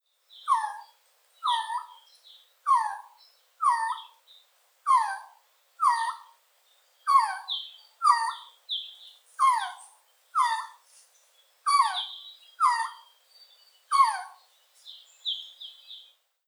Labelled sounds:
Resplendent Quetzal (Pharomachrus mocinno)
- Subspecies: mocinno
- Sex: male
- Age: adult
- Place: Santiago Atitlán, Santiago Atitlán, Sololá Department, Guatemala
- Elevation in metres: 1500
- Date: 2024-02-09 08:00
- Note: Male (and individual with exceptionally long uppertail coverts compared to the resident breeding male) singing at close range from an Aguacatillo tree